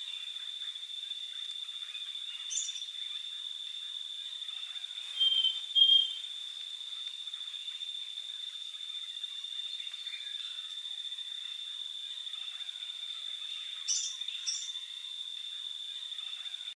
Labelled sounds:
Green Hylia (Hylia prasina)